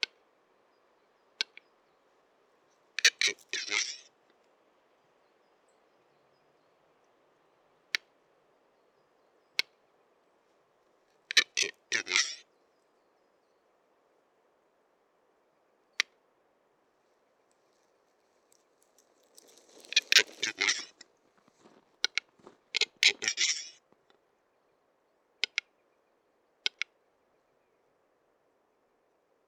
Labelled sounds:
Western Capercaillie (Tetrao urogallus)
- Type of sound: song